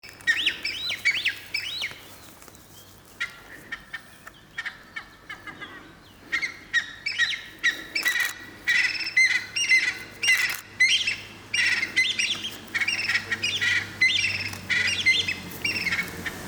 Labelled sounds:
Cheer Pheasant (Catreus wallichii)
- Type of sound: call
- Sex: male
- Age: adult
- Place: Ranikhet Road, Almora, Kumaon Division, Uttarakhand, India
- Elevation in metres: 1800
- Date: 2024-02-22 08:03